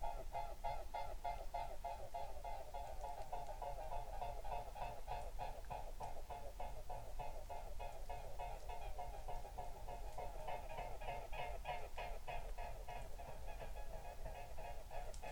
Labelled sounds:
Mute Swan (Cygnus olor)
- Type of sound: flight call